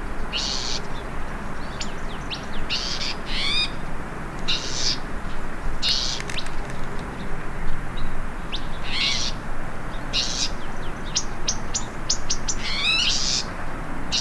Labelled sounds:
Bewick's Wren (Thryomanes bewickii)